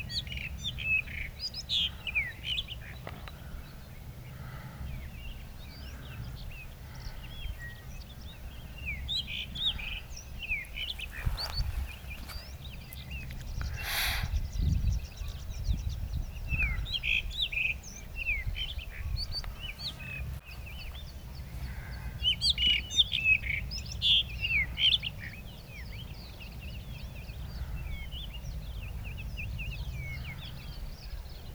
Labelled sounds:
Cape Rock Thrush (Monticola rupestris)
- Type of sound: song